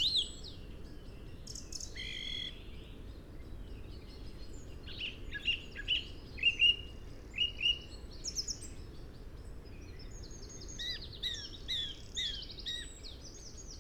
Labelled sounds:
Song Thrush (Turdus philomelos)
- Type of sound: song